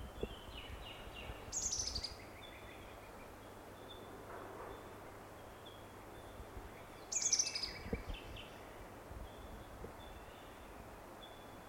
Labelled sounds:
Azure Tit (Cyanistes cyanus)
- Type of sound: call